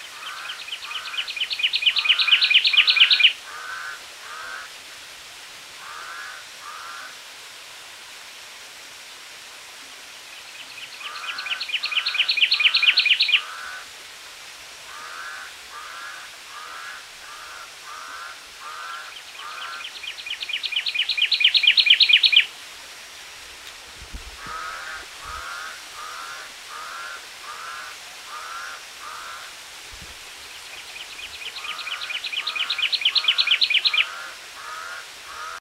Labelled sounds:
Bangwa Forest Warbler (Bradypterus bangwaensis)
- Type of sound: song